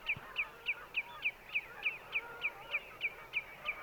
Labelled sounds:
Common Redshank (Tringa totanus)
- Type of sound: call, flight call
- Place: Great Britain (near Oddington), Oxfordshire, England, United Kingdom
- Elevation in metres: 60
- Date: 2021-02-27 17:29
- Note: Comments: In a location with many ducks and some waders. Recording modifications: No edits. Recorded using Olympus LS-P1. Habitat (inc. vegetation and level): Large floodplain, partly flooded. Behaviour: Bird flying. Sex (with ID cues): None. Weather and other conditions: Partly cloudy afternoon with little winds. Comments on other birds: None